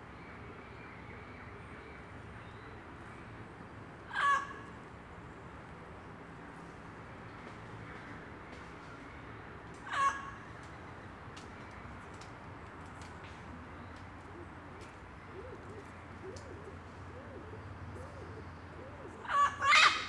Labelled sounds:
Yellow-headed Amazon (Amazona oratrix)
- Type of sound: call